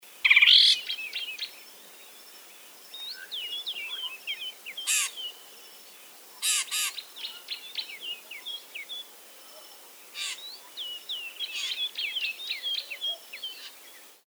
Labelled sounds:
Rattling Cisticola (Cisticola chiniana)
- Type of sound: call
- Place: Ikoma, Mara, Tanzania
- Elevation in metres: 1400
- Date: 2011-11-16 07:05
- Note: Habitat: savannah, shrubland and rocky hills